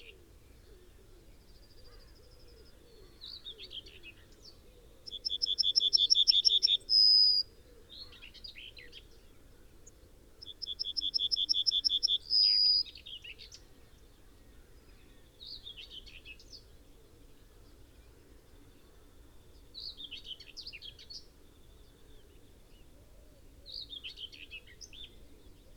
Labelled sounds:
Yellowhammer (Emberiza citrinella)
- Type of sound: song